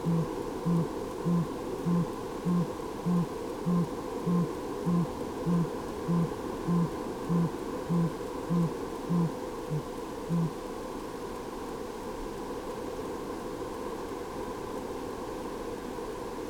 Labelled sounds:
Japanese Scops Owl (Otus semitorques)
- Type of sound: song